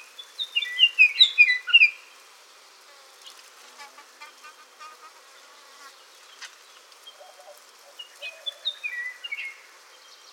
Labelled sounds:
Scott's Oriole (Icterus parisorum)
- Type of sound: song